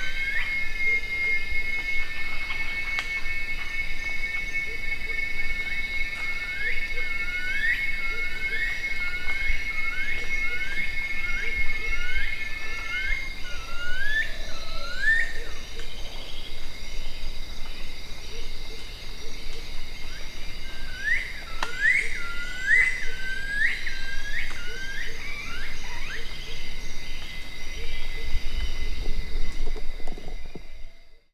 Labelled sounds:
Northern Barred Woodcreeper (Dendrocolaptes sanctithomae)
- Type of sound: song